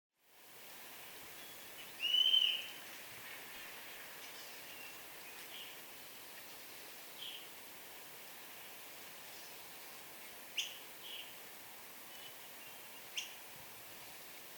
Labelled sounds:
Dusky-capped Flycatcher (Myiarchus tuberculifer)
- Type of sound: call
- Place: South Fork Road, Portal, Arizona, United States
- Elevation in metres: 1600
- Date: 2013-04-21 13:09